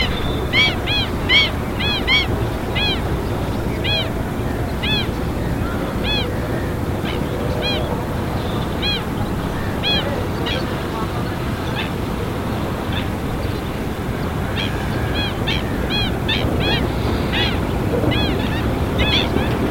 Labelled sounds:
Black-winged Stilt (Himantopus himantopus)
- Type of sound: call
- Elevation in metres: 0
- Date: 2013-03-31 08:00
- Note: Two birds seen eating off a shallow fisheries pond on a clear sunny day before flying off (flight call not recorded here). Not sure if both the birds were vocalising to each other. High res version available